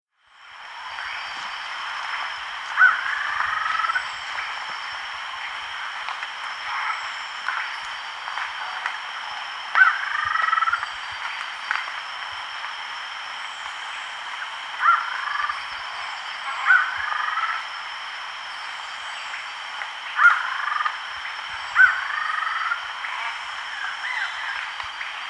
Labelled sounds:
Black-crowned Antshrike (Thamnophilus atrinucha)